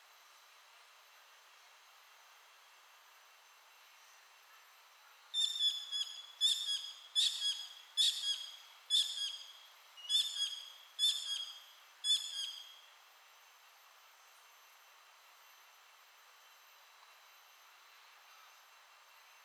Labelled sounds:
Collared Kingfisher (Todiramphus chloris)